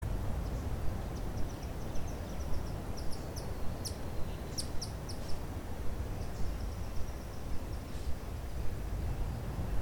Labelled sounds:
White-crested Coquette (Lophornis adorabilis)
- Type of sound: flight call
- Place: Provincia de Guanacaste, Costa Rica
- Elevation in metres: 100
- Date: 2017-01-22 06:30
- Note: Not sure about 100%, maybe a close northern Lophornis helenae